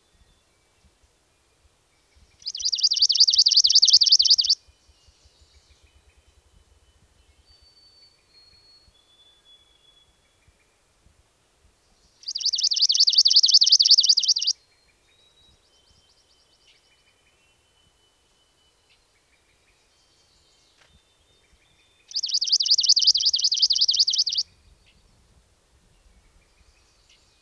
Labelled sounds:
Palm Warbler (Setophaga palmarum)
- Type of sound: song